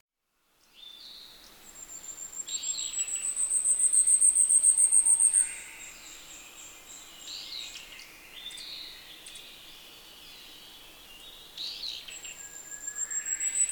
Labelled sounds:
Asian Stubtail (Urosphena squameiceps)
- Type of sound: song
- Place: Kanagawa Prefecture (near Ōiso-machi), Kanagawa-ken, Japan
- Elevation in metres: 80
- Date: 2017-05-21 06:30
- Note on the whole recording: Low cut filtered - 100Hz -. Habitat: bush in cedar forest. The position of bird is on the ground. Weather: very fine